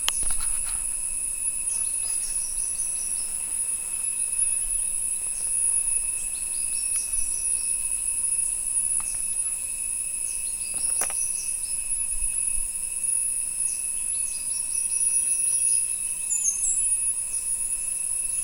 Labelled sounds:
Apo Sunbird (Aethopyga boltoni)
- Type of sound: call
- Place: Lake Holon South Cotabato Mindanao, Philippines
- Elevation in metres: 1450
- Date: 2018-05-14 12:30